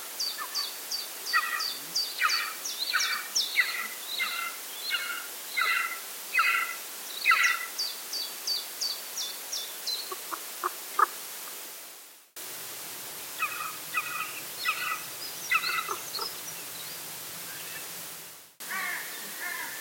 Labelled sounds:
Golden Eagle (Aquila chrysaetos)